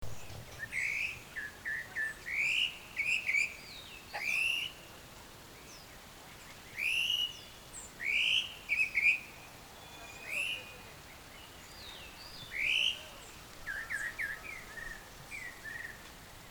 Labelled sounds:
Tropical Mockingbird (Mimus gilvus)
- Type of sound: song
- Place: Villa de Leyva, Boyacá, Colombia
- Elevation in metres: 2100
- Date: 2015-02-16 06:50
- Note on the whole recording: Next the top of a post singing while having the company of an Eared Dove (Zenaida auriculata). Just one Tropical Mockingbird recorded, but in the background there can be heard other individuals not to far